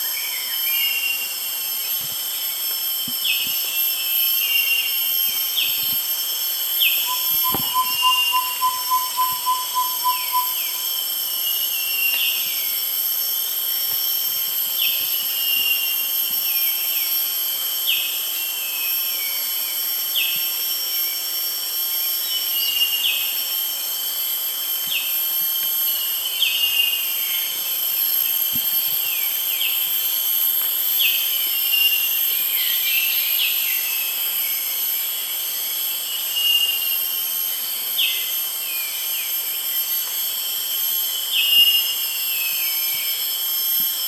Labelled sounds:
Rufous-winged Philentoma (Philentoma pyrhoptera)
- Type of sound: song
- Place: Ulu Temburong, Temburong, Brunei
- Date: 2021-06-05 08:38